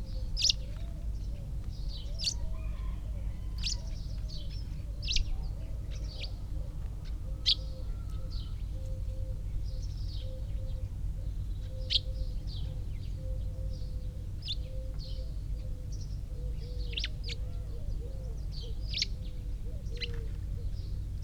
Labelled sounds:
Eurasian Tree Sparrow (Passer montanus)
- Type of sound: call